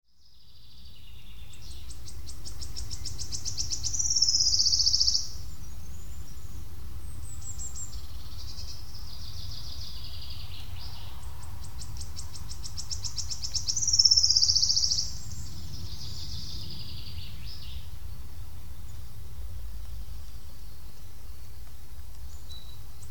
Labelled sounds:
Wood Warbler (Phylloscopus sibilatrix)
- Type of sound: call, song
- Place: Jerikonmäki, Kirkkonummi, Uusimaa, Finland
- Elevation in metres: 40
- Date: 2014-05-10 07:20